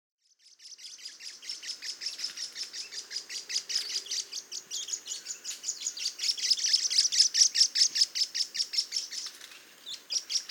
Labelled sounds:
Checker-throated Stipplethroat (Epinecrophylla fulviventris)